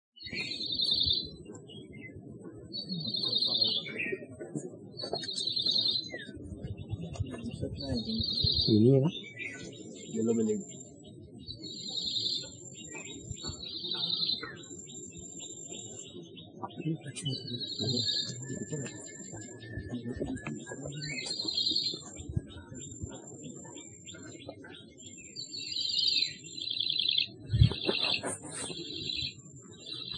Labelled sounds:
Yellow-bellied Prinia (Prinia flaviventris)
- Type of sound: song
- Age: adult
- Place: Bhitarkanika, Kendrapara, Odisha, India
- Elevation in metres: 0
- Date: 2022-04-08 09:32